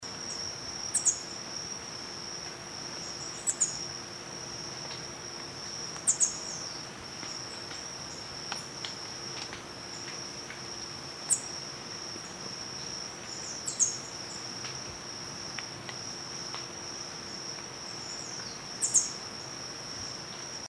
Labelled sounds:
Yellow-throated Tanager (Iridosornis analis)
- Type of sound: call
- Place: Zamora-Chinchipe: Filo de Chumbiriatza, tepui 4.5 km SW Las Orchideas, above "Cabañas Yankuam", Nangaritza Valley, Ecuador
- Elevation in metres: 1550
- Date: 2007-04-09 13:30